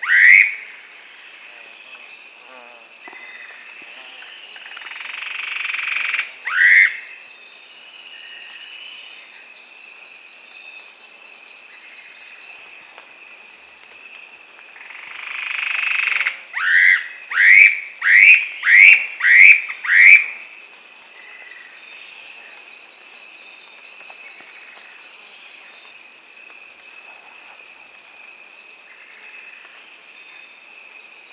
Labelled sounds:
Cryptic Treehunter (Cichlocolaptes mazarbarnetti)
- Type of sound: dawn song